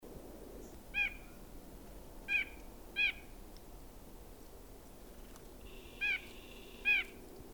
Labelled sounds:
White-breasted Nuthatch (Sitta carolinensis)
- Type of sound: call
- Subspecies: alexandrae
- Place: Observatorio area, Sierra San Pedro Martir, Baja California, Mexico
- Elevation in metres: 2700
- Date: 2006-05-09